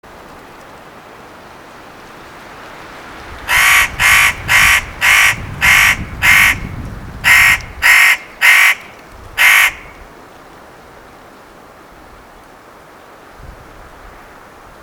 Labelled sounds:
Spotted Nutcracker (Nucifraga caryocatactes)
- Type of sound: alarm call
- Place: Momskiy Natsional'nyy Ulus, Sakha Republic, Russian Federation
- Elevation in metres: 420
- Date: 2021-06-17 07:30